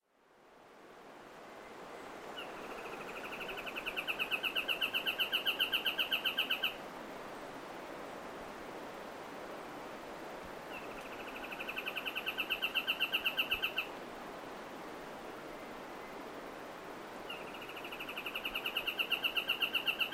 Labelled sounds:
Narino Tapaculo (Scytalopus vicinior)
- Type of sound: call
- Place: Paz de las Aves, Pichincha, Ecuador
- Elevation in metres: 1800
- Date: 2016-07-21 15:00
- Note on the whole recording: Bird calling in response to playback. Along forest trail close to road